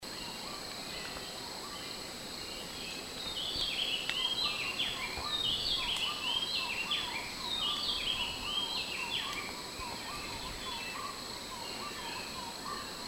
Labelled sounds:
Spot-breasted Wren (Pheugopedius maculipectus)
- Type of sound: song
- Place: Reserva de Vida Silvestre El Armado, Olancho, Honduras
- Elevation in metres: 1900
- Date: 2013-05-10 08:00